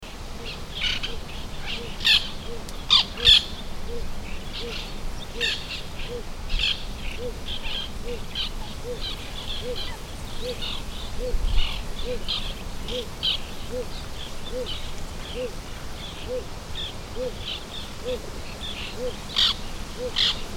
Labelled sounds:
Von Schrenck's Bittern (Ixobrychus eurhythmus)
- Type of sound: song
- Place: Fujin Hei Yupao National Wetlands Park, Heilongjiang, China
- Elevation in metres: 60
- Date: 2012-07-03 15:00
- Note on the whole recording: A common species at this location, found throughout the reserve in the flooded reedbeds. On this cut the bird is calling loudest towards the end